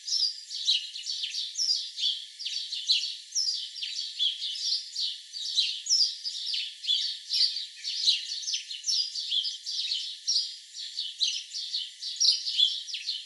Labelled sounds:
House Sparrow (Passer domesticus)
- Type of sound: song